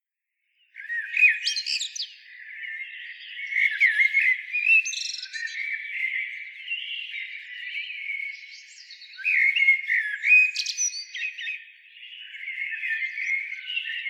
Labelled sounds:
Common Blackbird (Turdus merula)
- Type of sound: song
- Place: Detmold, Lippe, Nordrhein-Westfalen, Germany
- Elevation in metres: 140
- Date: 2017-05-25 04:17